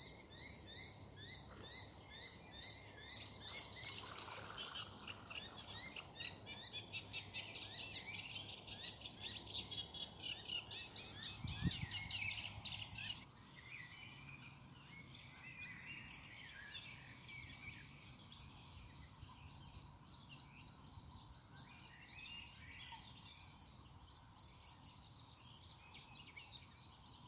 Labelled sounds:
Little Grebe (Tachybaptus ruficollis)
- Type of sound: begging call